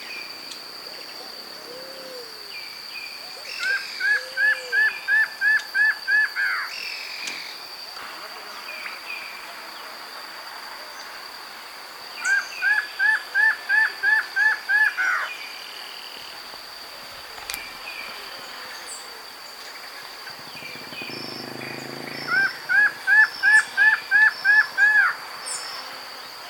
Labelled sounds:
Upland Antshrike (Thamnophilus aroyae)
- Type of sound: song